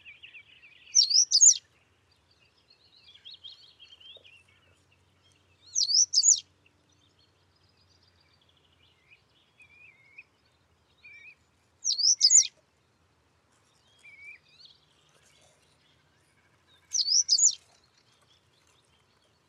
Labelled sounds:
Citrine Wagtail (Motacilla citreola)
- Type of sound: song